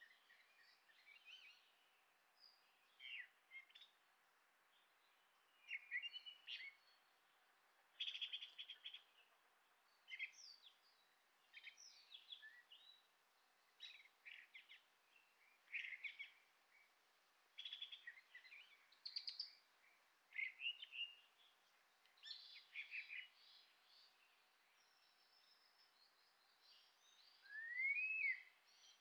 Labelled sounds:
Chinese Blackbird (Turdus mandarinus)
- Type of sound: song
- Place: Luojing Water Conservation Forest, Shanghai, China
- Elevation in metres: 0
- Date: 2020-12-27 10:46